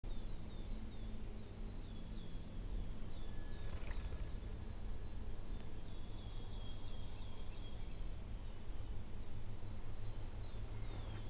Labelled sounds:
Hazel Grouse (Tetrastes bonasia)
- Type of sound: song
- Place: Surgutsky District, Khanty-Mansiyskiy avtonomnyy okrug, Russian Federation
- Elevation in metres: 70
- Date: 2018-05-29 02:00